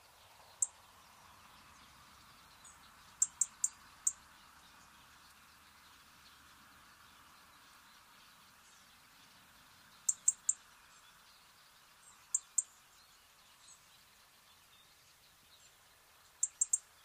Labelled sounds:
European Robin (Erithacus rubecula)
- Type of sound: call